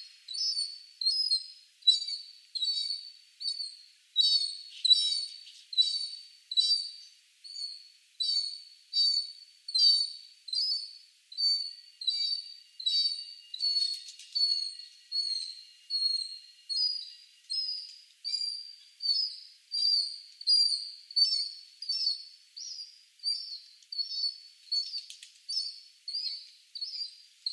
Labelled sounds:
Lesser Black-backed Gull (Larus fuscus)
- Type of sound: begging call